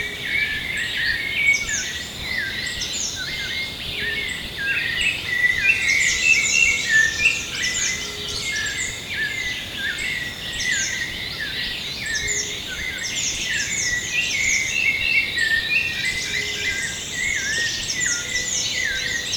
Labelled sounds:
Rufous-bellied Thrush (Turdus rufiventris)
- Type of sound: song